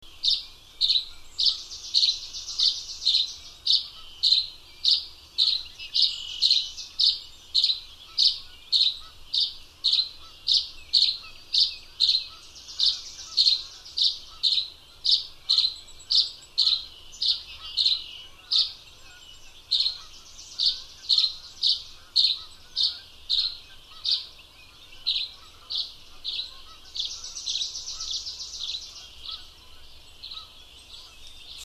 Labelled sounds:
Tree Swallow (Tachycineta bicolor)
- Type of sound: dawn song
- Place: Palmyra, NJ, United States
- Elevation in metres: 0
- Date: 2012-05-04 05:48